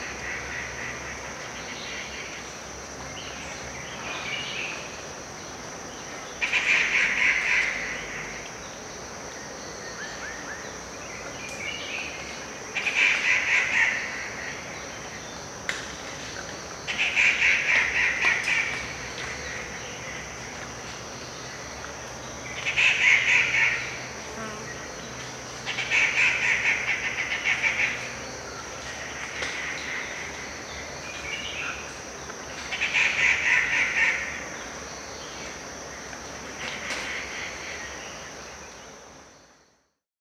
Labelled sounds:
Rufous Treepie (Dendrocitta vagabunda)
- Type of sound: call